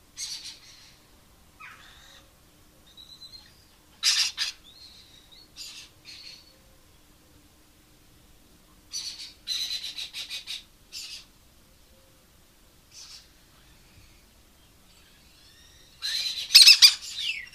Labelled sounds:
Lesser Kestrel (Falco naumanni)